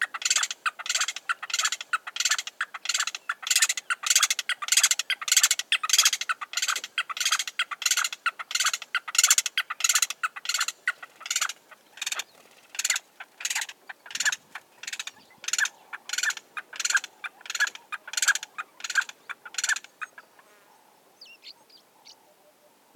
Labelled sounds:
Usambiro Barbet (Trachyphonus usambiro)
- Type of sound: song